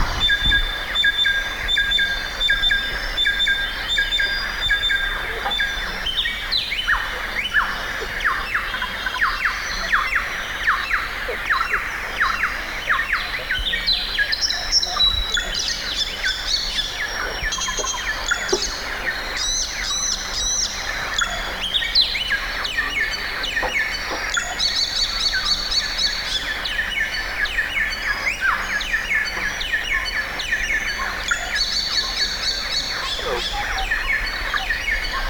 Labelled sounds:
Bare-throated Whistler (Pachycephala nudigula)
- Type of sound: song
- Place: Flores, Ruteng, Indonesia
- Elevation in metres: 1350
- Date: 1997-08-12